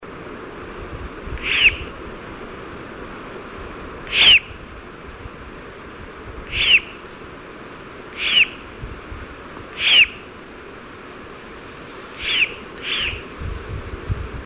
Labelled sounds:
Turquoise Jay (Cyanolyca turcosa)
- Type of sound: call
- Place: Cotopaxi: sw-slope Volcán Iliniza, Ecuador
- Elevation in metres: 3000
- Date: 1990-08-08